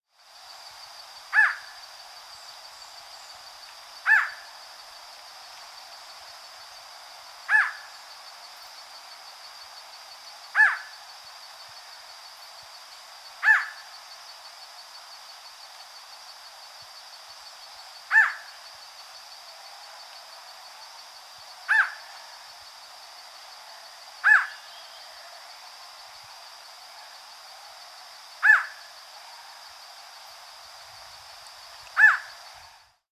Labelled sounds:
Lined Antshrike (Thamnophilus tenuepunctatus)
- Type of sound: call
- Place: Abra Patricia road, San Martín, Peru
- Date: 2007-12-30 17:15
- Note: ID certainty 100%. (Archiv. tape 523 side A track 238 seq. A)